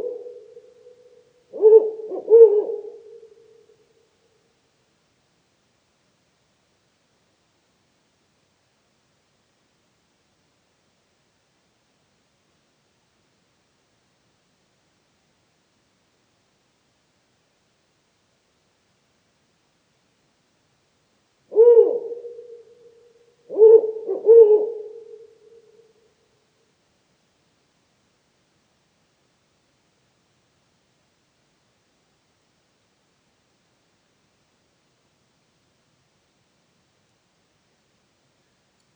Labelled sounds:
Ural Owl (Strix uralensis)
- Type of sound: song